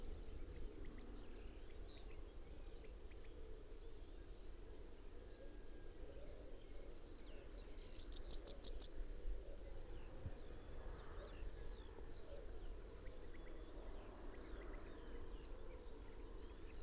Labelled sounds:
Yellowhammer (Emberiza citrinella)
- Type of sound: song
- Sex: male
- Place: Ryedale District (near Helperthorpe), North Yorkshire, England, United Kingdom
- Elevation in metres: 80
- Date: 2011-07-10 05:10